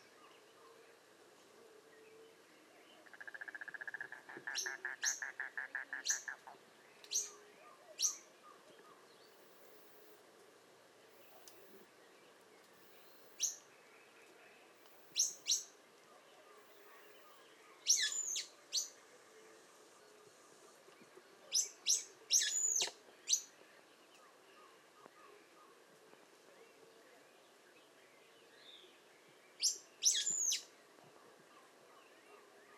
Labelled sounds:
Sulphur-bellied Flycatcher (Myiodynastes luteiventris)
- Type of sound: call